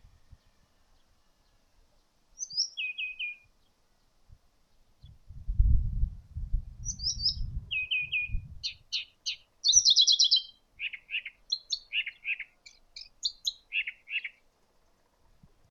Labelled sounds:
Blyth's Reed Warbler (Acrocephalus dumetorum)
- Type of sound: song